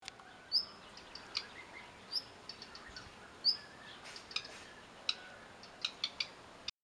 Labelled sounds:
Black Redstart (Phoenicurus ochruros)
- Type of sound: alarm call
- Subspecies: gibraltariensis
- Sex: female
- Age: adult
- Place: Toky, Pidvolochys'kyi district, Ternopil's'ka oblast, Ukraine
- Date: 2021-06-04 12:59